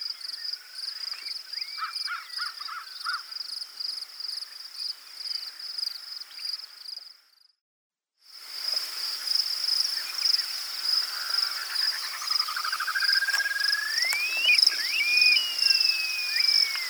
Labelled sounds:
Upland Sandpiper (Bartramia longicauda)